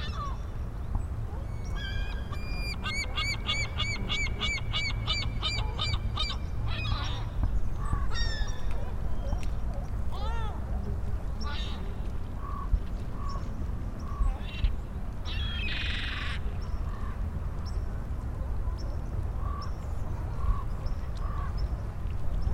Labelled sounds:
California Gull (Larus californicus)
- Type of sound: call